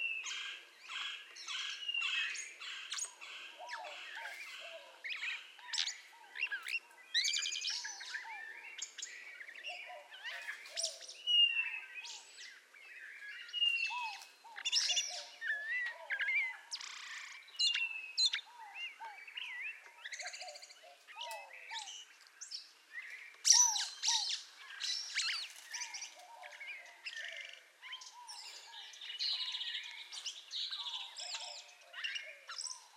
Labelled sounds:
Rufous-backed Thrush (Turdus rufopalliatus)